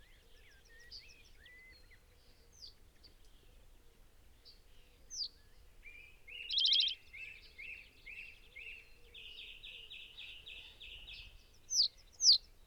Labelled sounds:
Common Reed Bunting (Emberiza schoeniclus)
- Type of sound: song
- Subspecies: schoeniclus
- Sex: male
- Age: adult
- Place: Ryedale District (near Helperthorpe), North Yorkshire, England, United Kingdom
- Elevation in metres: 90
- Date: 2021-05-31 05:52
- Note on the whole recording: Reed bunting song ... dpa 4060s in parabolic to MixPre3 ... not edited ... backgound noise ... foggy morning ... moisture dripping from trees